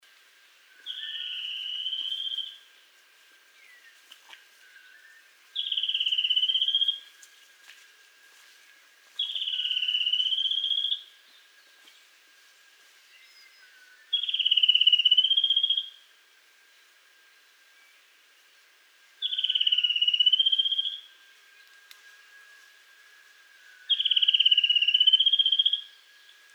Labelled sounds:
Trilling Gnatwren (Ramphocaenus melanurus)
- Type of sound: song
- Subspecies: rufiventris
- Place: Limonar, near El Triunfo, Chiapas, Mexico
- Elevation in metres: 900
- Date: 2015-03-28 10:39